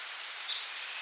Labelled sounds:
Lesser Greenlet (Pachysylvia decurtata)
- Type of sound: call
- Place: Pipeline Road, Colon, Panama
- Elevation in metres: 60
- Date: 2018-12-25 10:31